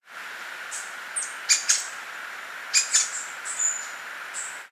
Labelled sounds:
Slaty-capped Flycatcher (Leptopogon superciliaris)
- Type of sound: call
- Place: Abra Patricia road, San Martín, Peru
- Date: 2007-12-29 14:30
- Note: ID certainty 100%. (Archiv. tape 523 side A track 142 seq. A)